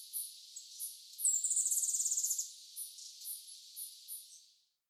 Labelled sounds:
Rufous-tailed Hummingbird (Amazilia tzacatl)
- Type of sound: call
- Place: Mindo, Pichincha, Ecuador
- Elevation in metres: 1200
- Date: 2015-03-19 07:00